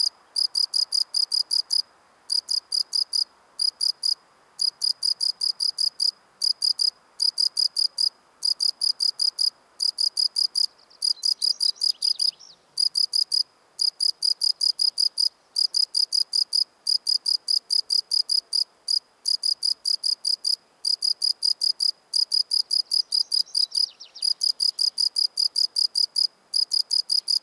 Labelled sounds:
Field Cricket (Gryllus campestris)
- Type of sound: calling song